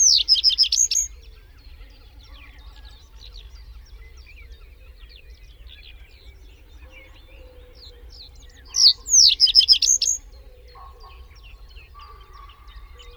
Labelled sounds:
Common Reed Bunting (Emberiza schoeniclus)
- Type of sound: song